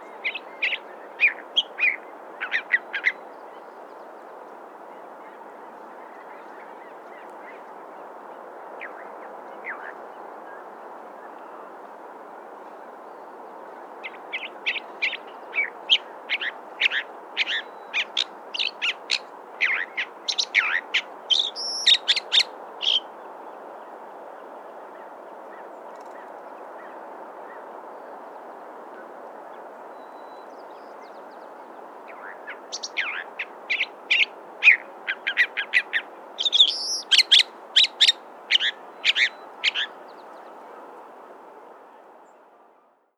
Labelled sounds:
California Thrasher (Toxostoma redivivum)
- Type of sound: song